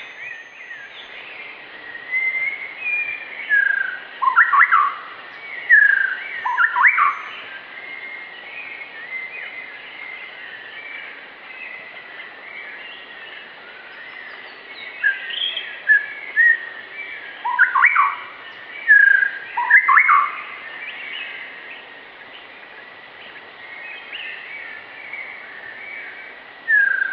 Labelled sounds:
White-rumped Shama (Copsychus malabaricus)
- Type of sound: song